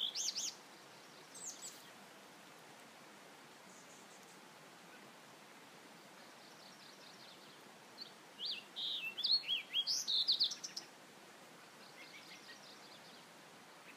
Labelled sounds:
Slate-colored Fox Sparrow (Passerella schistacea)
- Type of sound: small stream heard flowing in background as well as flies buzzing by the m